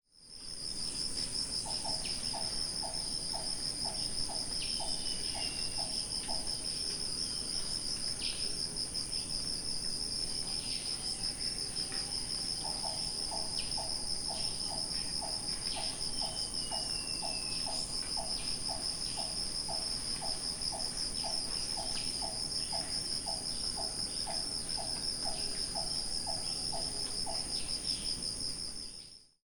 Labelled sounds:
Red-throated Barbet (Psilopogon mystacophanos)
- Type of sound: song
- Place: Danum Valley Field Centre, Danum Valley, Sabah, Borneo, Malaysia
- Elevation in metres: 160
- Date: 2019-06-28 09:00